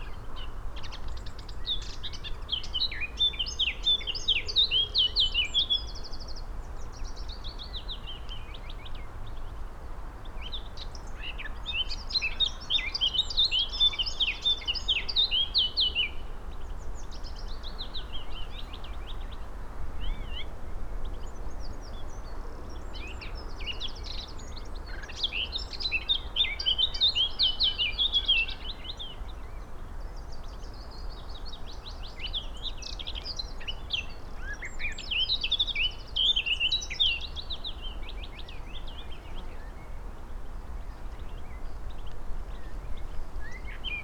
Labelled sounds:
Eurasian Blackcap (Sylvia atricapilla)
- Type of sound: song